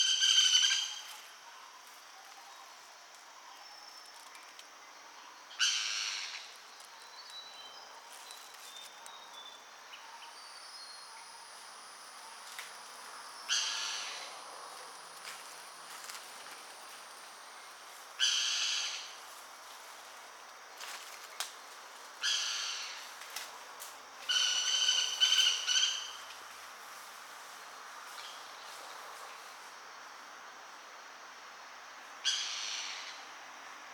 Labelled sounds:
Whitehead's Broadbill (Calyptomena whiteheadi)
- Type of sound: call
- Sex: male
- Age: adult
- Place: Rafflesia Information Centre, Crocker Range, Sabah, Borneo, Malaysia
- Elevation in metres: 1400
- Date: 2023-03-28 18:04